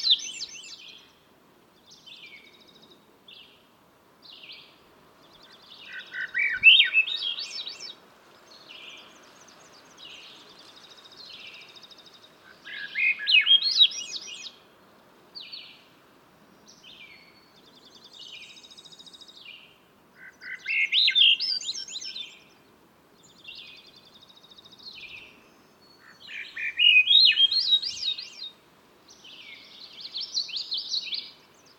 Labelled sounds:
Swainson's Thrush (Catharus ustulatus)
- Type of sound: song